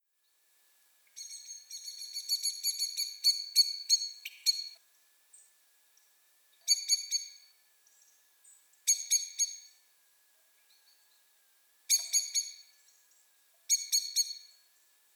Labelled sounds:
Common Blackbird (Turdus merula)
- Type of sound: alarm call, call
- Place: Underhill Farm, Peak National Park, Staffordshire, England, United Kingdom
- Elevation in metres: 340
- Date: 2018-09-22 4:30
- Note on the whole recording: nocturnal